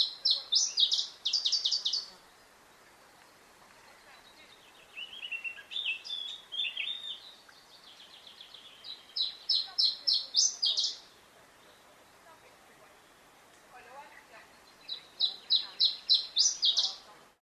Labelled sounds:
Iberian Chiffchaff (Phylloscopus ibericus)
- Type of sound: song